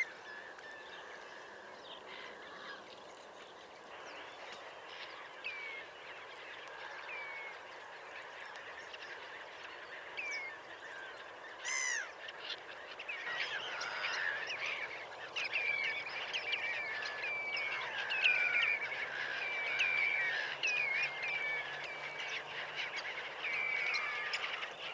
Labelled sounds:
Common Redshank (Tringa totanus)
- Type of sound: call